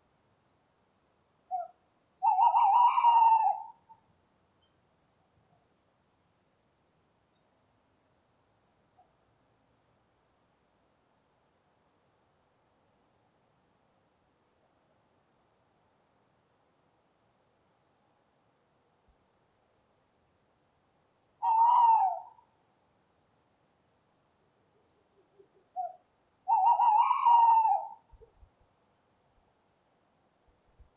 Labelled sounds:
Tawny Owl (Strix aluco)